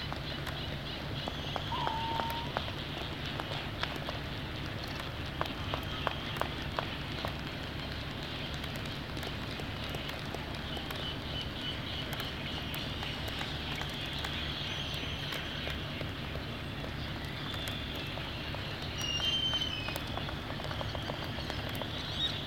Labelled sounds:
Laysan Albatross (Phoebastria immutabilis)